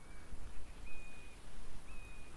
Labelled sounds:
Common Buzzard (Buteo buteo)
- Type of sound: call
- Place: Val d'Aran (near Mont), Lérida, Cataluña, Spain
- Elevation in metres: 1200
- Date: 2020-07-12 16:00